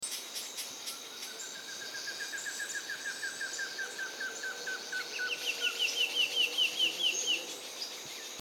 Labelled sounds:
Yellow-cheeked Becard (Pachyramphus xanthogenys)
- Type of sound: song
- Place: Gran Pajonal near Oventeni, Peru
- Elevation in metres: 1000
- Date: 2013-09-28 16:01
- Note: Well...whether the woodcreeper can be dubbed 'background species'...Gave its complete song, so the becard is the second song. Highpass 250Hz, volume up